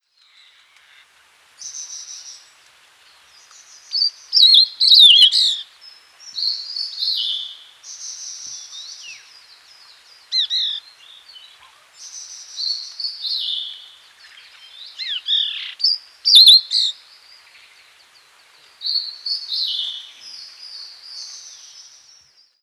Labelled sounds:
Steere's Liocichla (Liocichla steerii)
- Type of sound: call, song
- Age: adult
- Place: Alishan Township, Chiayi County, Taiwan
- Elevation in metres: 2200
- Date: 2017-09-29 08:00